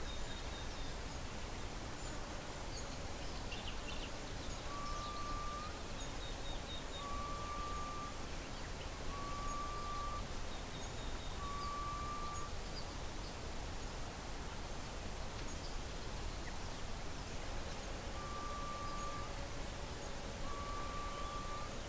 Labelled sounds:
Green-breasted Bushshrike (Malaconotus gladiator)
- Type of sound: song